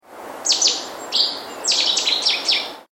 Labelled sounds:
Cetti's Warbler (Cettia cetti)
- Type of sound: song
- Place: Brañas de Laíño, Dodro, A Coruña, Galicia, Spain
- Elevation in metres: 0
- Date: 2021-03-09 09:00